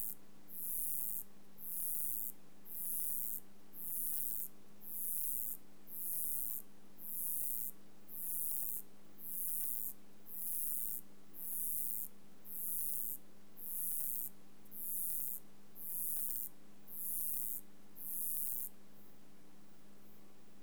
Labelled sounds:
Rough Saddle Bush-cricket (Uromenus rugosicollis)
- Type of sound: calling song
- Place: Pyrenees-Orien., Canigou (an der Auffahrt), France
- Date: 1984-08-27